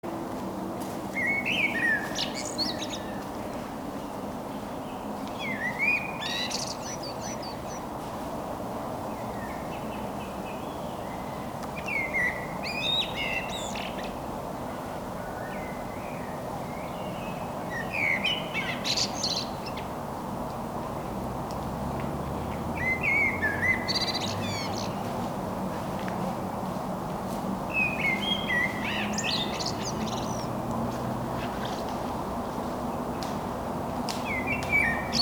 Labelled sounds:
Common Blackbird (Turdus merula)
- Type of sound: song
- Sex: male
- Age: adult
- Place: Urzhumka, Zvenigovsky District, Mari El Republic, Russian Federation
- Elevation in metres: 70
- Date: 2023-04-11 18:30